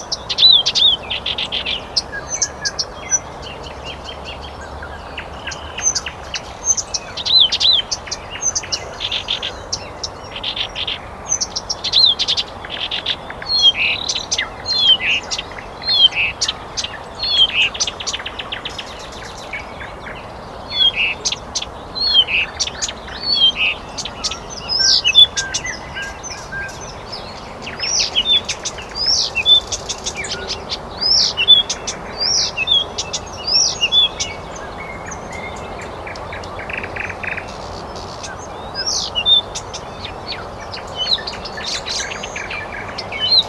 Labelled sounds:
Blyth's Reed Warbler (Acrocephalus dumetorum)
- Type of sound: song